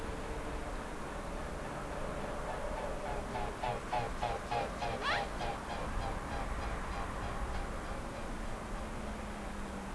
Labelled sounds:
Mute Swan (Cygnus olor)
- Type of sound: flight call
- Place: Tübingen-Hirschau, Baden-Württemberg, Germany
- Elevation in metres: 340
- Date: 2012-10-19 18:30